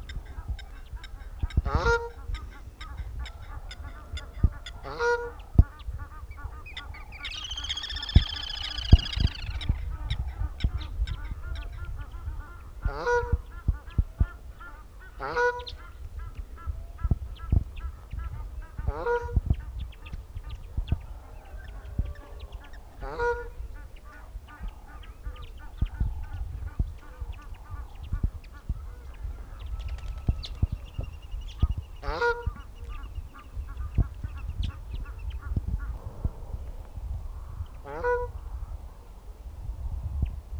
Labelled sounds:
South African Shelduck (Tadorna cana)
- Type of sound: call
- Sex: female
- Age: adult
- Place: Meriba Quarry, Jagersfontein rd, Bloemfontein, South Africa
- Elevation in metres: 1300
- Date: 2023-08-05 08:00